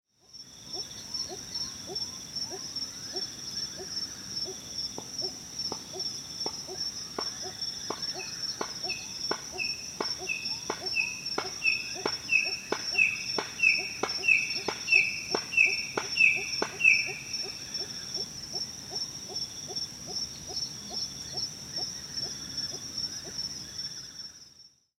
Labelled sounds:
Red-crested Korhaan (Lophotis ruficrista)
- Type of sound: song
- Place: Manyeleti Game Reserve, South Africa
- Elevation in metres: 360
- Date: 2023-08-31 21:30